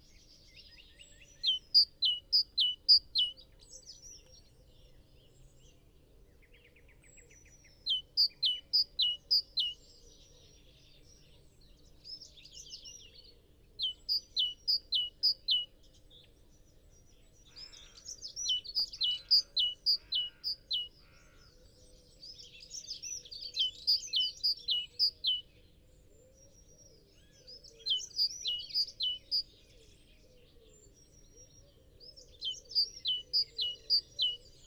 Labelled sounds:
Great Tit (Parus major)
- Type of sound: call